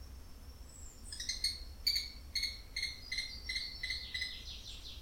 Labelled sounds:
Eye-ringed Tody-Tyrant (Hemitriccus orbitatus)
- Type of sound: song
- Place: Botucatu, São Paulo, Brazil
- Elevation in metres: 850
- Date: 2019-03-23 09:00